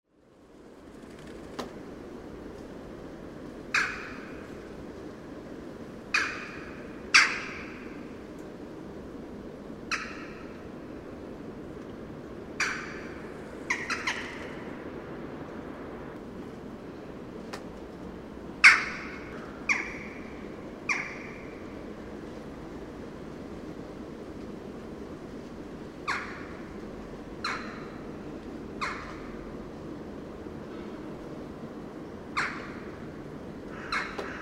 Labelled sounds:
Western Jackdaw (Coloeus monedula)
- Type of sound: call
- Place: Collinistrasse, Mannheim, Germany
- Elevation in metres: 110
- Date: 2012-12-23 06:45
- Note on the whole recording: Taken out of a longer recording of dawn chorus of Jackdaws and Crows at a roost. First sounds of Jackdaws in the morning in roosting tree in urban backyard. Recording equipment: Telinga Pro 7 Stereo Dat Mic, Sound devices 702